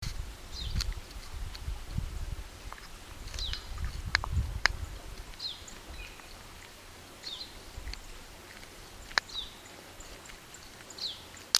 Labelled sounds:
Painted Whitestart (Myioborus pictus)
- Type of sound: call
- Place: Hunter Canyon, Cochise County, Arizona, United States
- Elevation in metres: 1900
- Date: 2015-09-05 18:30
- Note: Burst of avian activity at dusk. The subject calls 6 times from the lower canopy of a tall forest grove over a creek isolated on a scrub oak hillside habitat. Recording amplified 4x